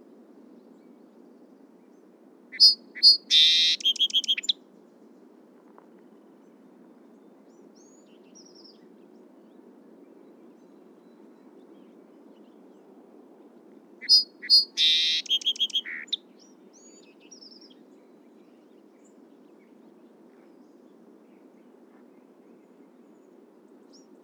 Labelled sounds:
Song Sparrow (Melospiza melodia)
- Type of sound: song